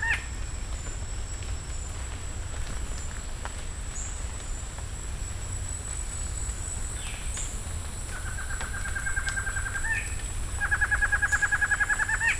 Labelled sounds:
Black-crowned Antshrike (Thamnophilus atrinucha)
- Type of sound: song